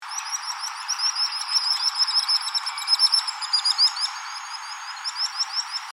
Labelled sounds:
Common Sandpiper (Actitis hypoleucos)
- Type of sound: flight call
- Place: Lampang, Mueang Lampang District, Lampang, Thailand
- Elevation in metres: 240
- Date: 2017-09-26 15:00